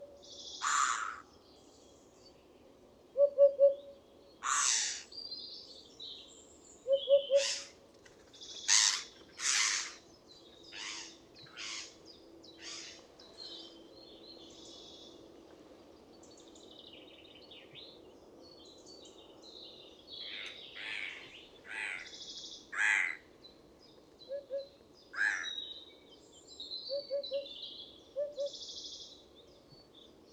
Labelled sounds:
Eurasian Hoopoe (Upupa epops)
- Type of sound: call, flight call, interaction calls
- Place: Fontainebleau, Seine-et-Marne, Île-de-France, France
- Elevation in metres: 130
- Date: 2020-05-18 06:00